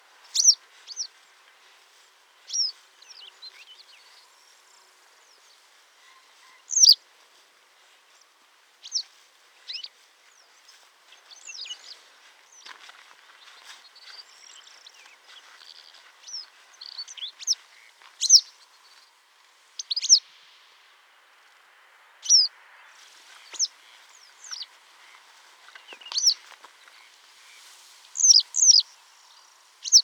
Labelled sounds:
Western Yellow Wagtail (Motacilla flava)
- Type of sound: call, flight call, song
- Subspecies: flava
- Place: Tiercé, Maine-et-Loire, Pays de la Loire, France
- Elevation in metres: 20
- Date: 2019-05-25 02:00